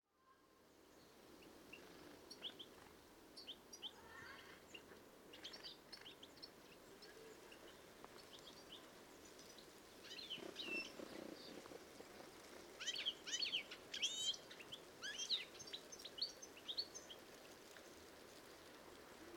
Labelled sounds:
European Goldfinch (Carduelis carduelis)
- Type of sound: call, song, subsong
- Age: adult
- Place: Landsort, Nynäshamn Municipality, Stockholms län, Sweden
- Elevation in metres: 10
- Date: 2022-03-13 12:30